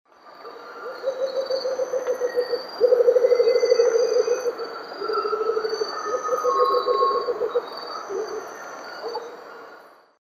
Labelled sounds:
Amazonian Motmot (Momotus momota)
- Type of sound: duet
- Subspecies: microstephanus
- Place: Sucumbíos: 'Sacha Lodge', n bank Río Napo, Ecuador
- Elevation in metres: 220